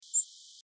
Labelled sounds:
European Robin (Erithacus rubecula)
- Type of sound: flight call
- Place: Lommel, Limburg, Vlaanderen, Belgium
- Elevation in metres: 50
- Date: 2018-09-01 03:48